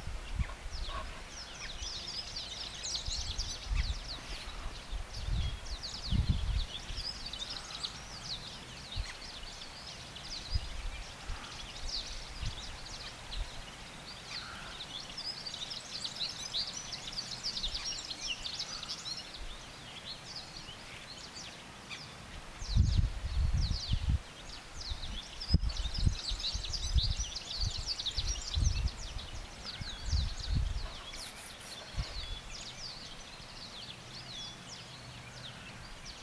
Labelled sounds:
Cape Canary (Serinus canicollis)
- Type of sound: song